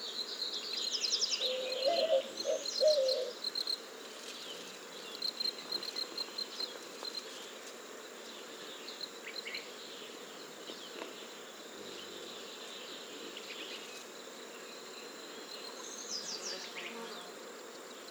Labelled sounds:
White-winged Dove (Zenaida asiatica)
- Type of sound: song